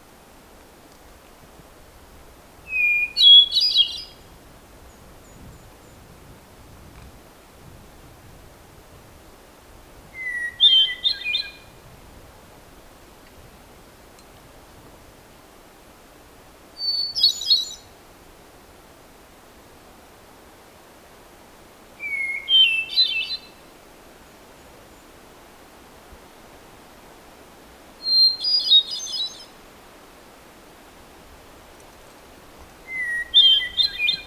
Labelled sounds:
Hermit Thrush (Catharus guttatus)
- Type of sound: song